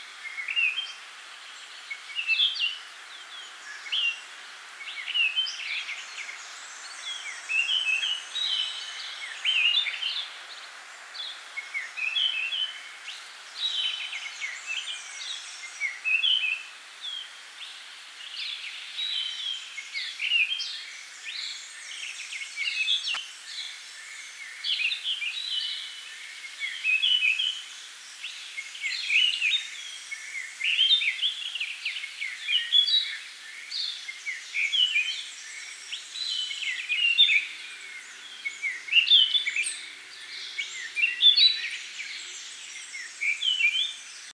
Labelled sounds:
Cape Robin-Chat (Cossypha caffra)
- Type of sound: song